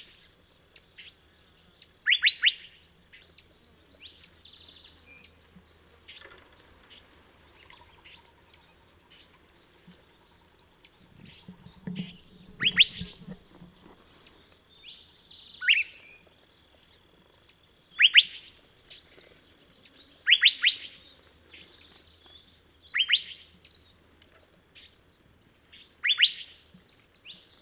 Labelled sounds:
Curve-billed Thrasher (Toxostoma curvirostre)